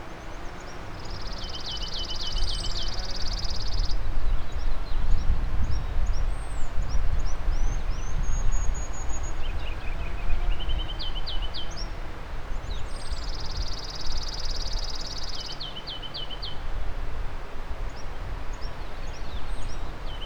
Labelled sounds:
Chipping Sparrow (Spizella passerina)
- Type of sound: song
- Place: Missoula, Missoula County, Montana, United States
- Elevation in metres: 950
- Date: 2018-05-23 11:38